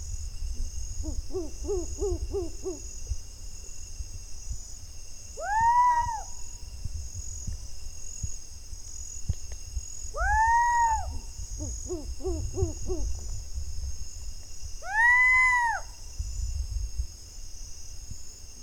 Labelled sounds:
Mottled Owl (Strix virgata)
- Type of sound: song